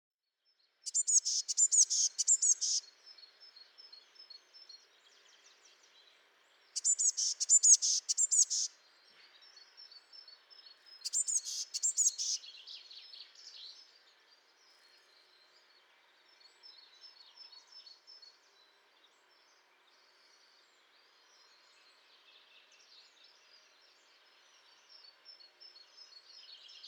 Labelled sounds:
Eurasian Blue Tit (Cyanistes caeruleus)
- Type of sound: song
- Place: Arrondissement Turnhout (near Geel), Antwerpen, Vlaams Gewest, Belgium
- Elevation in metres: 20
- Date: 2022-03-04 09:20